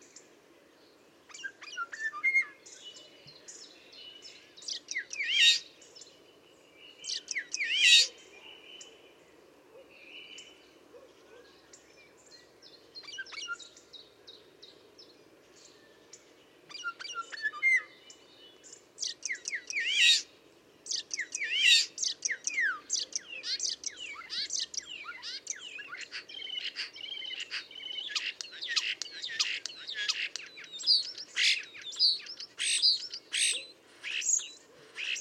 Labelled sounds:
Common Starling (Sturnus vulgaris)
- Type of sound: song